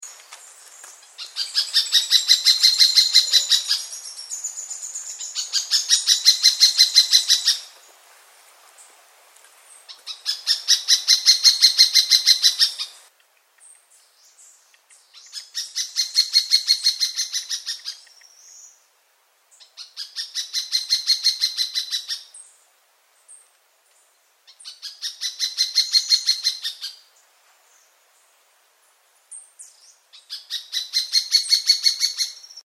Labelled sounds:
Uniform Treehunter (Thripadectes ignobilis)
- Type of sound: song
- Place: Distrito Metropolitano de Quito, Pichincha, Mashpi Road, Ecuador
- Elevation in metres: 1700
- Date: 2012-12-29 13:00